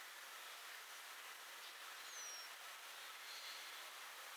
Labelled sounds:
Eurasian Penduline Tit (Remiz pendulinus)
- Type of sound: flight call
- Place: Plaça Vila VNG - Catalunya, Spain
- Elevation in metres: 20
- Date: 2022-10-22 08:20
- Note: NocMig in the Catalan Coast. Is this a penduline tit (Remiz pendulinus)¿? XC336728 XC668994